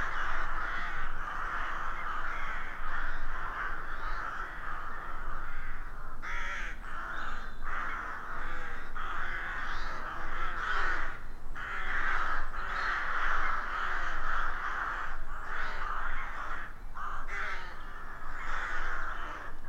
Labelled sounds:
Rook (Corvus frugilegus)
- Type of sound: call